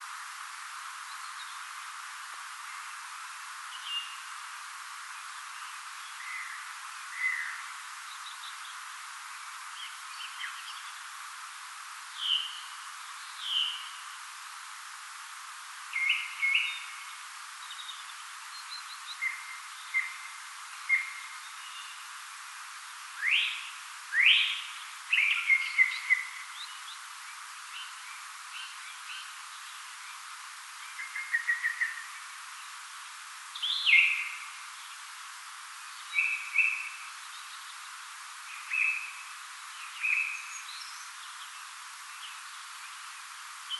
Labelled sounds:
Song Thrush (Turdus philomelos)
- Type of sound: song
- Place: Siebentischwald, Augsburg, Bavarian Swabia, Bavaria, Germany
- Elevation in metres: 500
- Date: 2014-06-02 04:30
- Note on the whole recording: First bird awaked in morning time at 04:30 h! -- In open-mixed forest -- sound was trapped